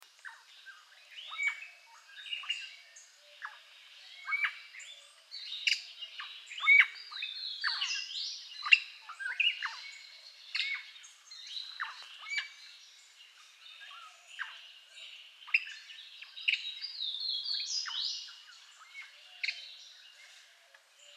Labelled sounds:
Blue Mockingbird (Melanotis caerulescens)
- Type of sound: song
- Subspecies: caerulescens
- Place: Reserva Ecológica Sierra de San Juan--La Noria, Nayarit, Mexico
- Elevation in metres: 1400
- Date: 2019-04-24 08:15
- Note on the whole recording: two birds, both vocalizing, chasing each other around 10m up in viny tangles, with a complicated songfest after 2:34; interval altered at 0:12 by about 30 seconds